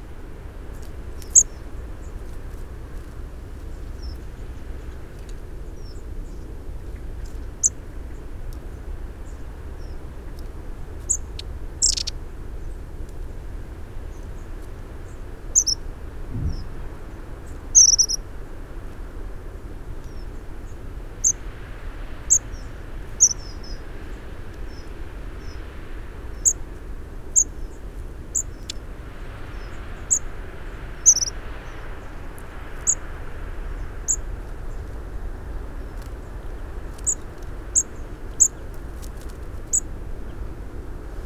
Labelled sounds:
Long-tailed Tit (Aegithalos caudatus)
- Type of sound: call